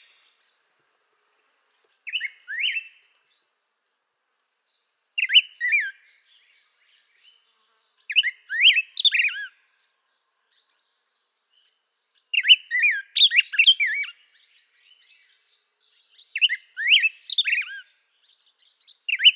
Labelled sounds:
Yellow Grosbeak (Pheucticus chrysopeplus)